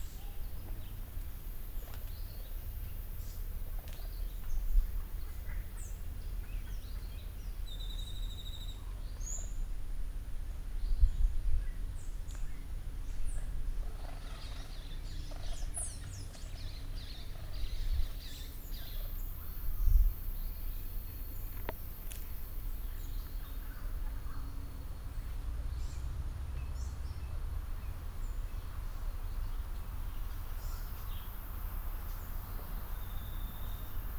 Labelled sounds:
Cinnamon Becard (Pachyramphus cinnamomeus)
- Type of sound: song